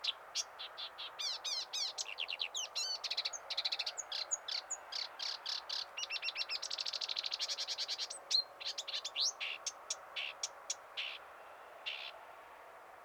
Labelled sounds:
Marsh Warbler (Acrocephalus palustris)
- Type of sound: song